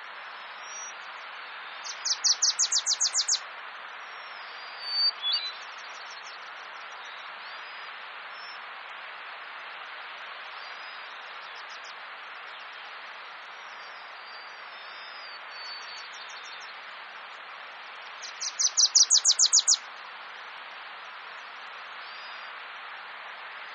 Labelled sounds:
Wilson's Warbler (Cardellina pusilla)
- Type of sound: song